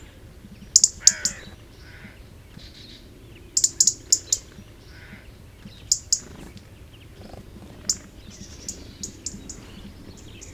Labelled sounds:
European Robin (Erithacus rubecula)
- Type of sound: call
- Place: Località Poderone, Magliano in Toscana, Grosseto, Italy
- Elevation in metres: 70
- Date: 2008-03-09 07:30